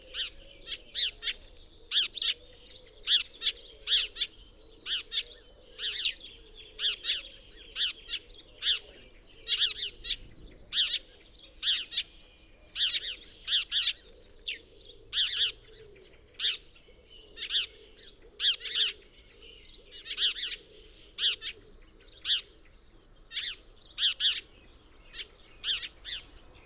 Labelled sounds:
Eurasian Tree Sparrow (Passer montanus)
- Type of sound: call
- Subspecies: montanus
- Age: adult
- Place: Ryedale District, (near Helperthorpe), North Yorkshire, England, United Kingdom
- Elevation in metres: 80
- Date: 2020-05-26 06:27